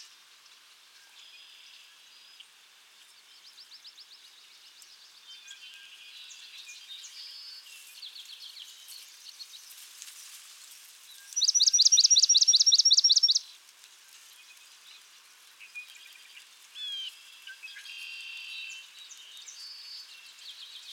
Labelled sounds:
Swamp Sparrow (Melospiza georgiana)
- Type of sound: song